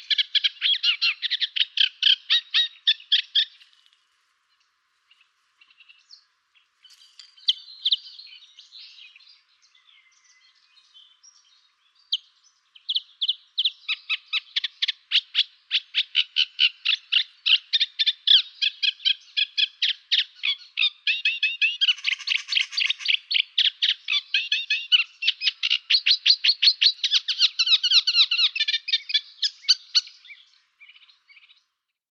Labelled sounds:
Eurasian Reed Warbler (Acrocephalus scirpaceus)
- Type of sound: song